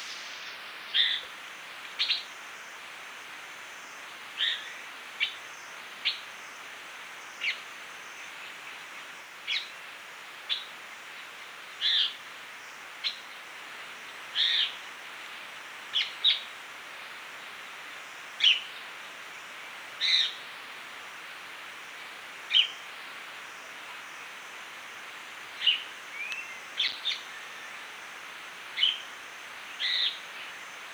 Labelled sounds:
Variable Oriole (Icterus pyrrhopterus)
- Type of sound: subsong
- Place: Rio Sucuriú, Três Lagoas, Mato Grosso do Sul, Brazil
- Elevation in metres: 290
- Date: 1994-04-02 13:15
- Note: DCB 044-16